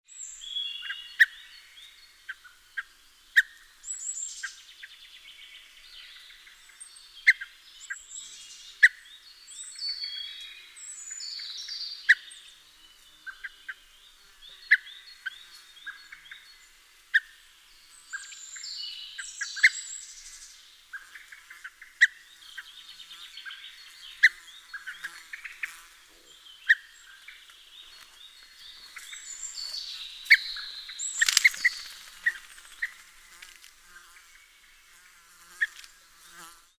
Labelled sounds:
Common Blackbird (Turdus merula)
- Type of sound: alarm call, flight call
- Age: juvenile
- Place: Leoncin, Poland
- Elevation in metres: 80
- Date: 2015-05-29 14:00